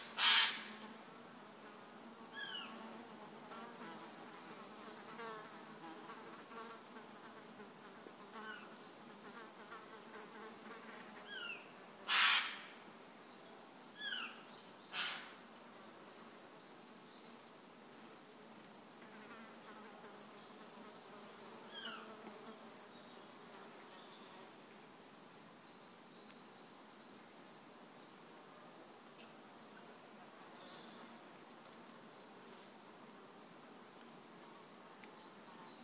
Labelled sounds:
Eurasian Jay (Garrulus glandarius)
- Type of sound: call